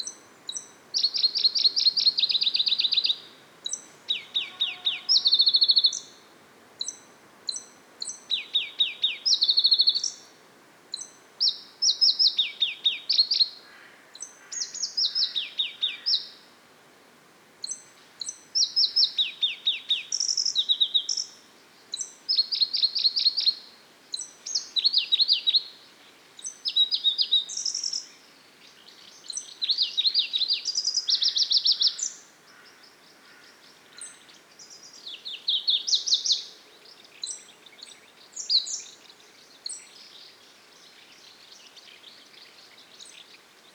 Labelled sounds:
Pallas's Leaf Warbler (Phylloscopus proregulus)
- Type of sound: song